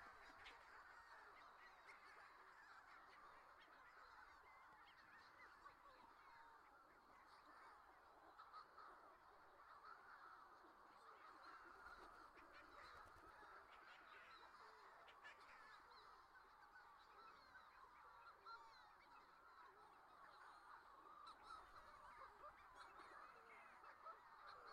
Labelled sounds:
Manx Shearwater (Puffinus puffinus)